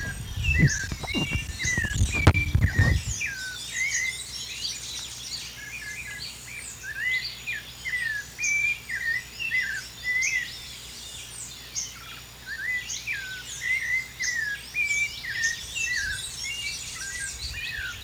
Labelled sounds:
Dagua Thrush (Turdus daguae)
- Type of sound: song